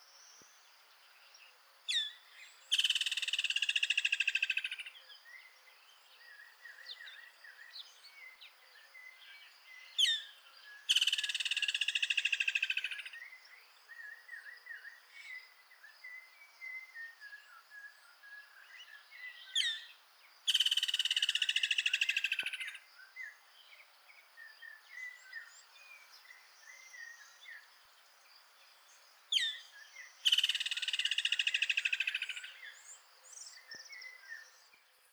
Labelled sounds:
Woodland Kingfisher (Halcyon senegalensis)
- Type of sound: song